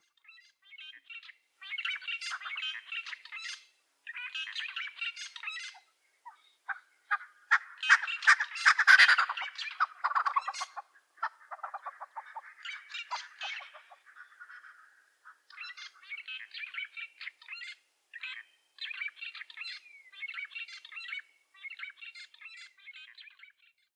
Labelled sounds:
Red-billed Spurfowl (Pternistis adspersus)
- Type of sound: call
- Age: adult
- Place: Pomfret, Bophirima, North West, South Africa
- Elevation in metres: 1100
- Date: 2022-04-12 05:30
- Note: Calling from bushes along road in the dark. The drongo calls first and the Spurfowls call later on